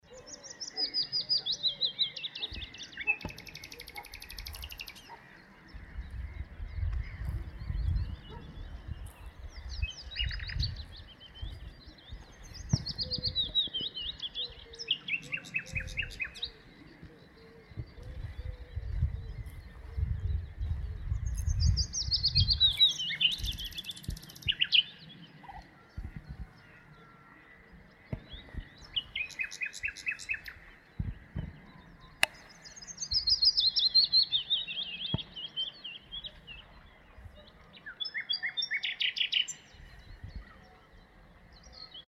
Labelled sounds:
Thrush Nightingale (Luscinia luscinia)
- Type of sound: song
- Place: Zarzecze, cieszyński, śląskie, Poland
- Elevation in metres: 260
- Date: 2016-04-17 07:00